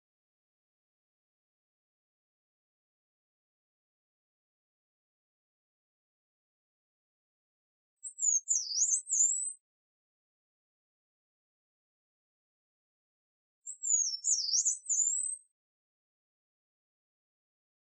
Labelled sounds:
Yellow-browed Warbler (Phylloscopus inornatus)
- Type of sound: song